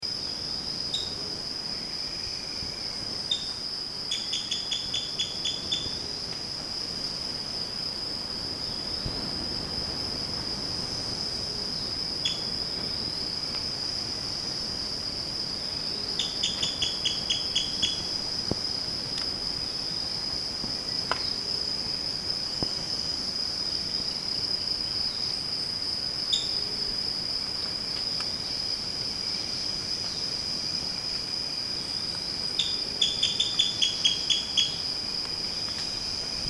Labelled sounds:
Scale-crested Pygmy Tyrant (Lophotriccus pileatus)
- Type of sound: song
- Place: RNA Arrierito Antioqueño, Anorí, Antioquia, Colombia
- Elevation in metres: 1800
- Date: 2016-04-08 08:00